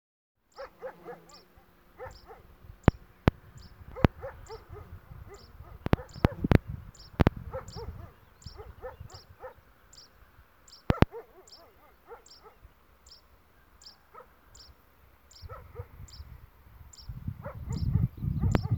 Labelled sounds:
Zitting Cisticola (Cisticola juncidis)
- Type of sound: call
- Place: Rab Archaeological Traces - Frux Trail (near Supetarska Draga), Općina Rab, Primorsko-goranska županija, Croatia
- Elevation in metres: 10
- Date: 2022-06-17 06:00
- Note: Small brownish Bird Calling in Reed